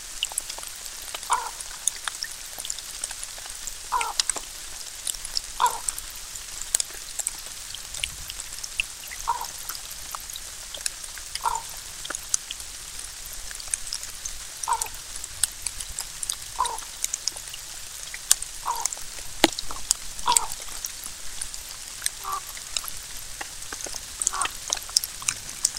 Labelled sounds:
Northern Raven (Corvus corax)
- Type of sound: call